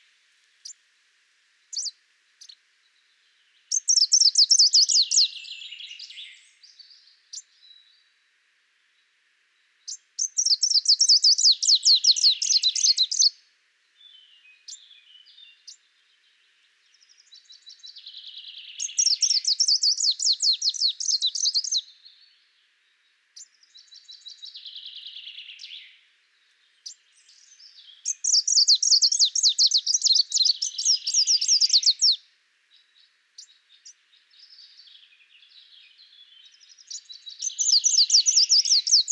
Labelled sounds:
Greenish Warbler (Phylloscopus trochiloides)
- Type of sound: song